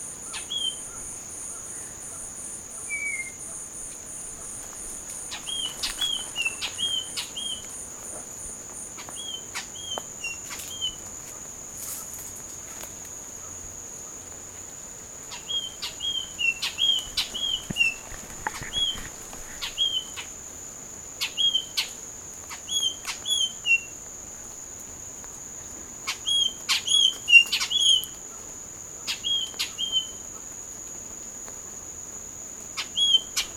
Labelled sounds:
Yellow-backed Oriole (Icterus chrysater)
- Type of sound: call
- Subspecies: giraudii
- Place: La Laguna el Tabacal, La Vega, Cundinamarca, Colombia
- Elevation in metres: 1300
- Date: 2019-01-04 13:39
- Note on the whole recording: Grabación hecha en la Laguna del Tabacal, La Vega - Cundinamarca